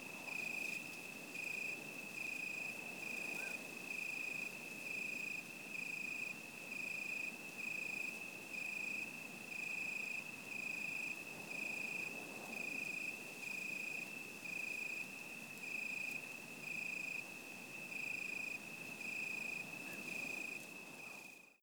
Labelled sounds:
Black-crowned Night Heron (Nycticorax nycticorax)
- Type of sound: flight call